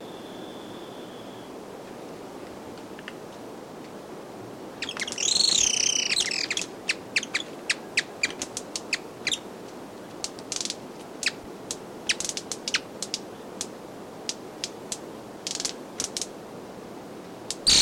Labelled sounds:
Rufous-headed Pygmy Tyrant (Pseudotriccus ruficeps)
- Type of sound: song
- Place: Huila, San Agustín, Reserva Los Yalcones, El Palmar. Interfluvio Quebrada El Palmar - Rio Balseros, Colombia
- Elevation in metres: 2500
- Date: 2005-08-15 9:20